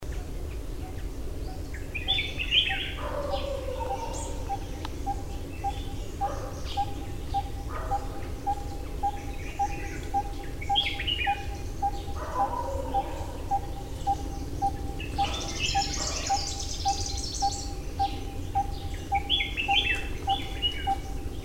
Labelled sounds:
Coppersmith Barbet (Psilopogon haemacephalus)
- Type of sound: call, song
- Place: Matheran, Raigad, Maharashtra, India
- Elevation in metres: 800
- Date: 2019-01-14 11:00